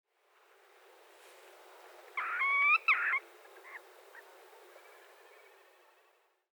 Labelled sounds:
Black-tailed Godwit (Limosa limosa)
- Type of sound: call
- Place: Gmina Szreńsk (near Kobuszyn), mławski, mazowieckie, Poland
- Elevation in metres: 110
- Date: 2015-05-04 22:00